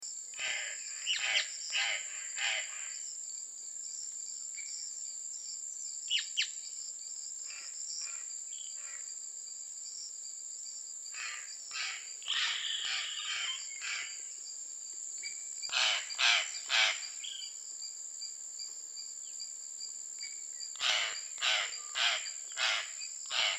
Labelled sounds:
Purplish Jay (Cyanocorax cyanomelas)
- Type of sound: call
- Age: adult
- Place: Barba Azul Nature Reserve, Beni, Bolivia
- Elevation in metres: 150
- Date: 2021-11-12 16:08
- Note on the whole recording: calls from small flock